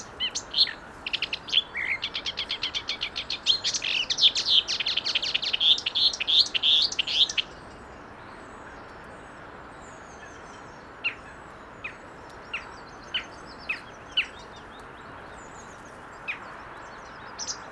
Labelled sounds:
Marsh Warbler (Acrocephalus palustris)
- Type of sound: song